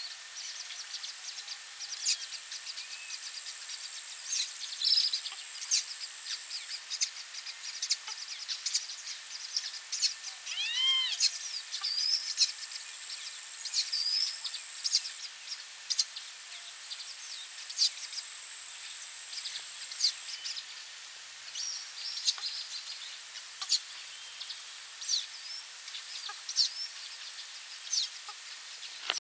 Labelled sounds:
Purple Gallinule (Porphyrio martinica)